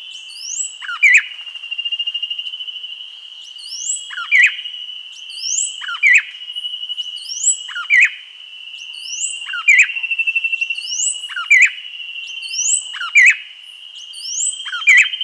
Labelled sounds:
Grey-breasted Wood Wren (Henicorhina leucophrys)
- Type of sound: song